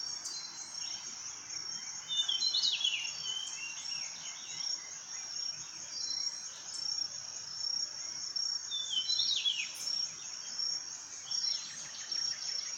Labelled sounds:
Rufous-breasted Wren (Pheugopedius rutilus)
- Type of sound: song